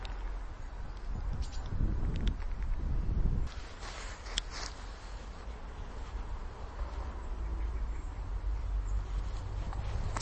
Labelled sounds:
Great Tit (Parus major)
- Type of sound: call
- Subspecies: major
- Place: Gmina Kęty (near Kęty), Powiat oświęcimski, Małopolskie, Poland
- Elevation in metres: 280
- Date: 2022-02-07 14:35